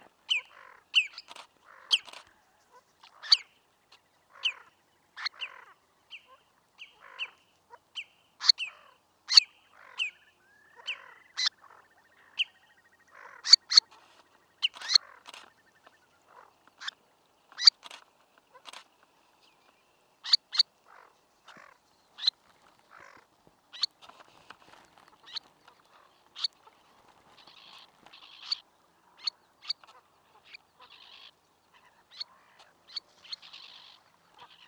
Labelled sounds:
Red-necked Phalarope (Phalaropus lobatus)
- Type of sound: alarm call
- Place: Reykhólar, Westfjords Region, Iceland
- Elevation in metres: 10
- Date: 2018-07-19 05:00